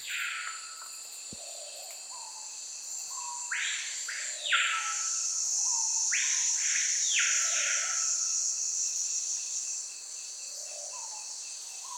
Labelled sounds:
Screaming Piha (Lipaugus vociferans)
- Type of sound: song